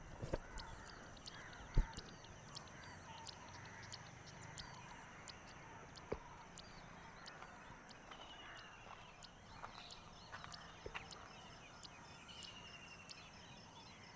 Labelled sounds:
Zitting Cisticola (Cisticola juncidis)
- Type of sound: flight call, song
- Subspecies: omalurus
- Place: Sri Jayawardanapura Kotte (near Colombo), Colombo, Western Province, Sri Lanka
- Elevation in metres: 10
- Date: 2020-12-28 06:30